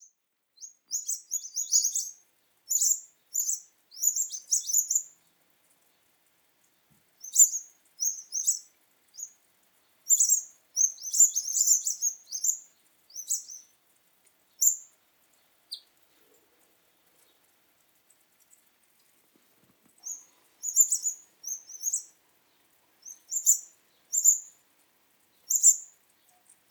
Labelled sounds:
New Holland Honeyeater (Phylidonyris novaehollandiae)
- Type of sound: call
- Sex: female, male
- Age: adult
- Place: Semaphore Park, City of Charles Sturt, South Australia, Australia
- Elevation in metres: 0
- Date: 2023-02-14 07:45
- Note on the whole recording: A party of 12 birds congregating at a lawn sprinkler spraying under a Forest Pansy - Cercis canadensis. The birds are very excited with much calling taking place while enjoying the water. Birds are highly active and move quickly through the lower foliage of the small tree. Some birds briefly settling on the lawn underneath the spray. Post production: High pass filter applied 250hrz to 12db. No gain or normalization applied although